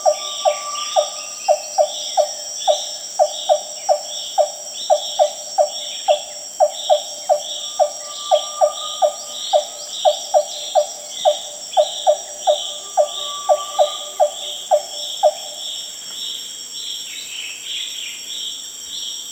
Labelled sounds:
Red-throated Barbet (Psilopogon mystacophanos)
- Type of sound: call
- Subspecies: mystacophanos
- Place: Taman Negara, Sungai Relau, Merapoh, Pahang, Malaysia
- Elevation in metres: 180
- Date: 2023-06-16 16:30